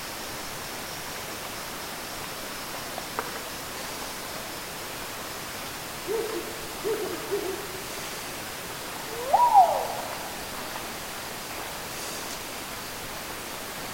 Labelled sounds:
African Wood Owl (Strix woodfordii)
- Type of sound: call